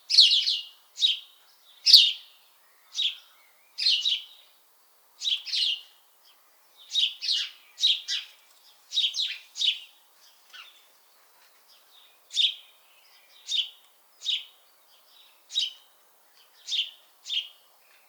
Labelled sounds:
House Sparrow (Passer domesticus)
- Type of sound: song